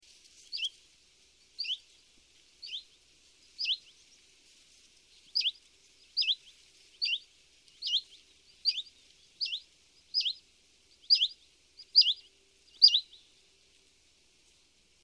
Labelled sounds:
Common Chiffchaff (Phylloscopus collybita)
- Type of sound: call
- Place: Kråks skjutfält, Karlsborg, Västergötland, Sweden
- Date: 2007-10-02